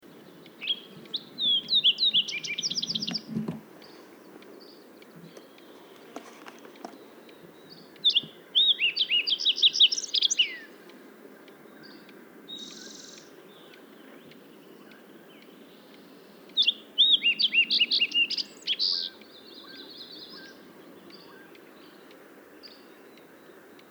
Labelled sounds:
Thick-billed Fox Sparrow (Passerella megarhyncha)
- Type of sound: song
- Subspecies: brevicauda
- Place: Elk Creek, Glenn County, California, United States
- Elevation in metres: 1700
- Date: 2020-06-19 09:00